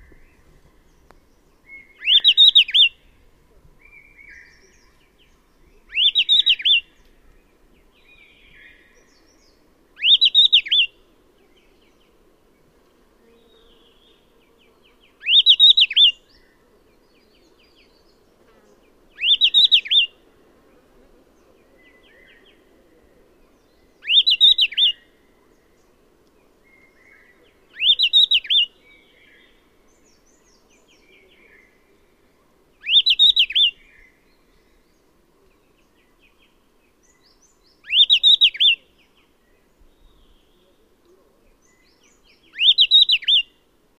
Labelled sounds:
Naga Wren-Babbler (Spelaeornis chocolatinus)
- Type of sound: song